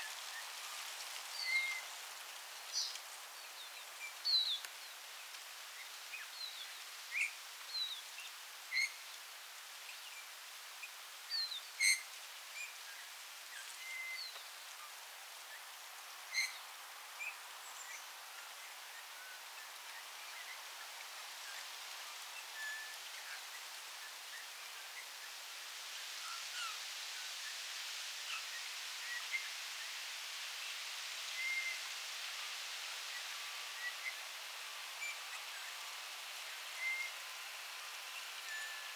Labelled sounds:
Eurasian Bullfinch (Pyrrhula pyrrhula)
- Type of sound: song